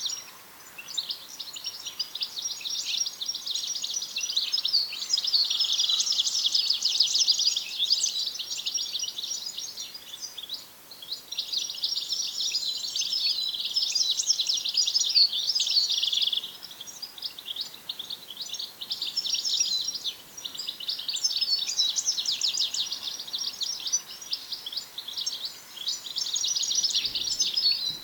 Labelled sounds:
European Goldfinch (Carduelis carduelis)
- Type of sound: song